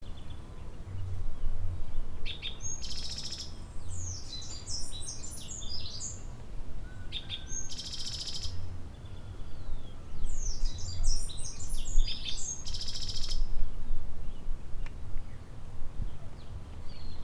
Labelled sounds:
Spotted Towhee (Pipilo maculatus)
- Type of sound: song
- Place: Cerro del Huitepec, San Cristobal de las Casas, Chiapas, Mexico
- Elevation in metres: 2500
- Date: 2013-05-23 6:00